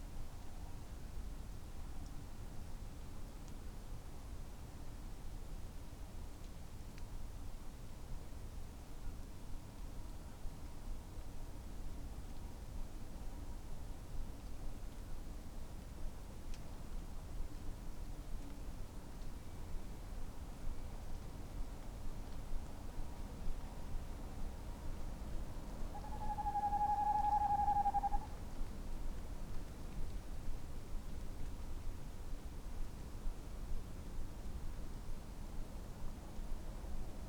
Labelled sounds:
Tawny Owl (Strix aluco)